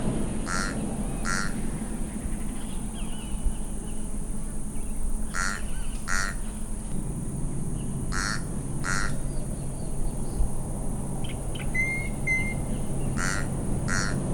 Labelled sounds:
Tamaulipas Crow (Corvus imparatus)
- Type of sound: call
- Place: Mexico Hwy 180D near Tuxpan, Veracruz, Mexico
- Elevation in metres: 30
- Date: 2006-01-03 14:00